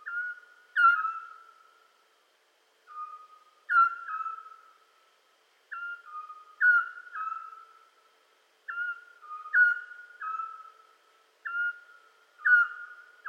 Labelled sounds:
Eurasian Scops Owl (Otus scops)
- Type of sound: call